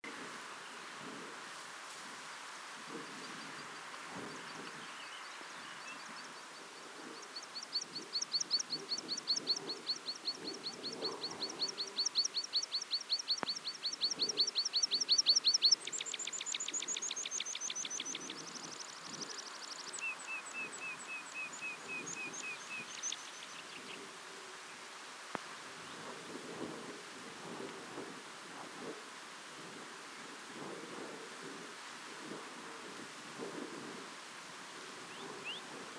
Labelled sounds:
Meadow Pipit (Anthus pratensis)
- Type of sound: flight call, song
- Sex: male
- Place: Gmina Lutowiska, Bieszczady County, Podkarpackie Voivodeship, Poland
- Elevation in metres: 1200
- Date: 2013-05-30 17:51
- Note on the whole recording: Riverside meadows in the beginning of mountain stream Highest habitat of species in this part of Carpathian Mountains - Bieszczady. Beginning with the long flight song; also in the flight : 1:08.604 ; 2:25.255 ; 4:05.627 ; 5:15.660